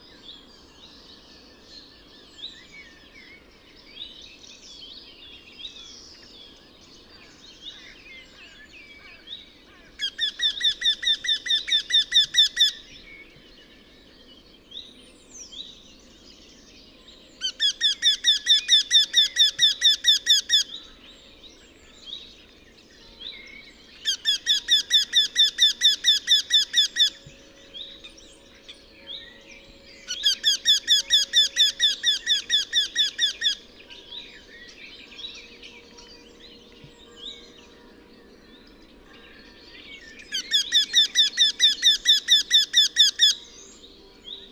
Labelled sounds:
Eurasian Wryneck (Jynx torquilla)
- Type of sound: song